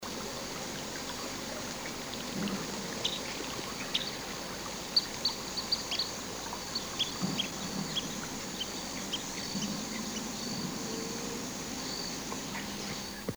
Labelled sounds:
Collared Plover (Charadrius collaris)
- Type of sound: call
- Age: adult
- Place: Huánuco: oilbird cave, Tingo Maria NP, Peru
- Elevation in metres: 650
- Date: 1983-08-13